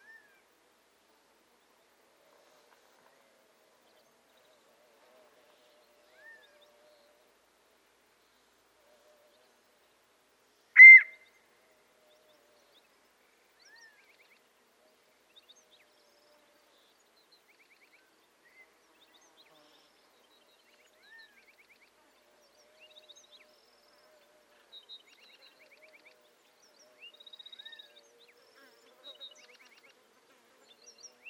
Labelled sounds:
Scaled Quail (Callipepla squamata)